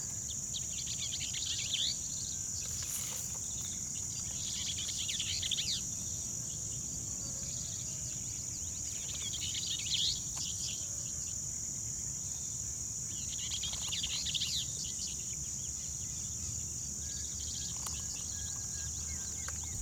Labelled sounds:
Bell's Vireo (Vireo bellii)
- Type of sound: call, song
- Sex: male
- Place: 4 (near Mansfield), Red River Parish, Louisiana, United States
- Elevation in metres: 40
- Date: 2015-06-29 06:50